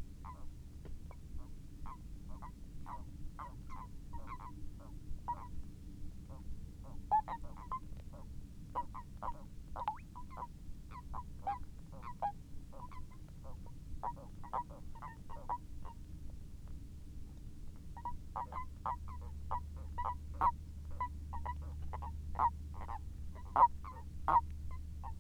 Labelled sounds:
Common Toad (Bufo bufo)
- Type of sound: advertisement call